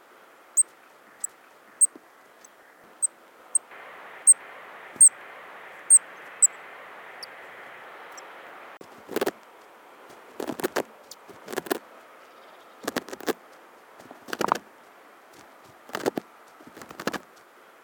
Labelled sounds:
Eurasian Blue Tit (Cyanistes caeruleus)
- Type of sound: call
- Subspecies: caeruleus
- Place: IJsselstein, IJsselstein, Utrecht, Netherlands
- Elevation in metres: 0
- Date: 2020-04-14 11:00
- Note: These calls were given during the plucking of the hairs from my dead cat! I cut the plucking sounds out but at the end you can hear how they sound. Sounds like grazing. The Blue Tit was collecting the hairs for his nest